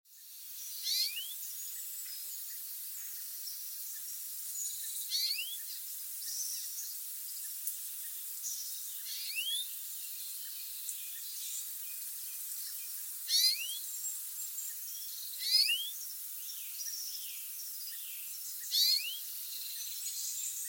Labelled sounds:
European Greenfinch (Chloris chloris)
- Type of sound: call
- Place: Caniçal de Lanhelas, Caminha, Viana do Castelo, Portugal
- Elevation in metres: 10
- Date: 2022-06-17 09:15